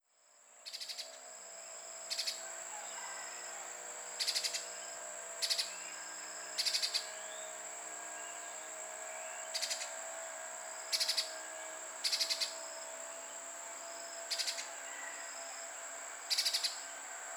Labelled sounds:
Grey-breasted Spiderhunter (Arachnothera modesta)
- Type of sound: call
- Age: adult
- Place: Kuala Tahan, Guesthouse besides the mosque, Jerantut District, Pahang, Malaysia
- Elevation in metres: 80
- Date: 2022-12-21 12:00
- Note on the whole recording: Calls from one bird feeding close by on banana flowers. High pass filter at 1000Hz/12db applied